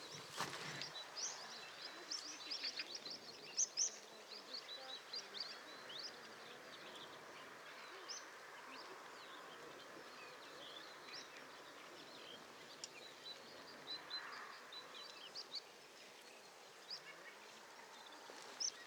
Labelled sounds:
Water Pipit (Anthus spinoletta)
- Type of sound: call
- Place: Grande-Rivière Château, Jura, Bourgogne-Franche-Comté, France
- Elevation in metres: 900
- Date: 2021-04-18 09:30